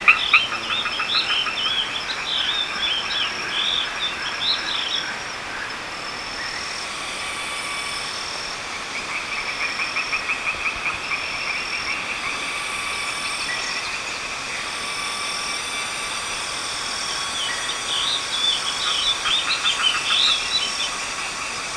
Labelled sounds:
Turquoise Flycatcher (Eumyias panayensis)
- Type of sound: song
- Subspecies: septentrionalis
- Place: North Taliabu, Kepulauan Sula, North Maluku, Indonesia
- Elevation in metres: 800
- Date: 2013-12-11 12:00